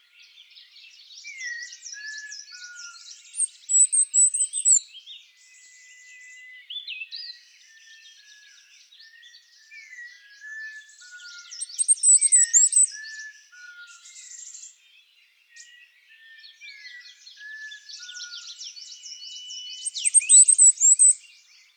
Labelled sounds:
Chestnut-crowned Warbler (Phylloscopus castaniceps)
- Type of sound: song